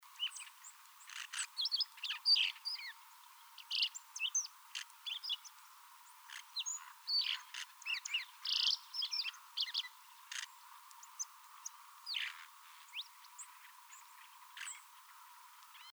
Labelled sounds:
Lark Sparrow (Chondestes grammacus)
- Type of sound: song
- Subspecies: strigatus
- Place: Rodeo, Hidalgo County, New Mexico, United States
- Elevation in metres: 1200
- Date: 2008-12-21 09:12
- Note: wintering birds, chorus of growling song, Individual No 2, 2nd cut